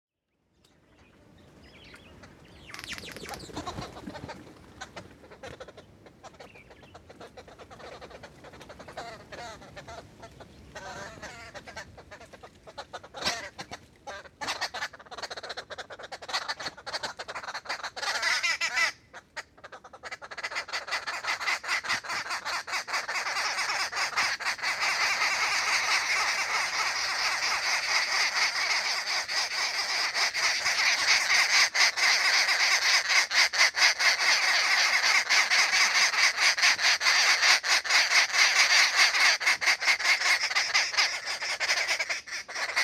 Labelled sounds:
Arrow-marked Babbler (Turdoides jardineii)
- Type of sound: call
- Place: Manyeleti Game Reserve, South Africa
- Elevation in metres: 360
- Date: 2023-09-01 07:00